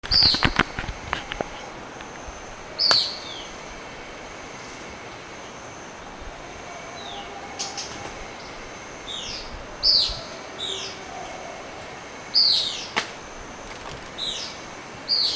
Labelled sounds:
Magdalena Antbird (Sipia palliata)
- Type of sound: call
- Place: Rio Claro reserve, San Francisco, Antioquia, Colombia
- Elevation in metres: 320
- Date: 2014-02-23 14:00